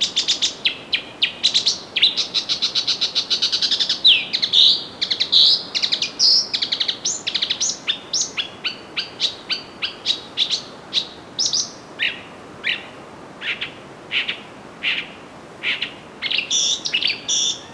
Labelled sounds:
Marsh Warbler (Acrocephalus palustris)
- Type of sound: song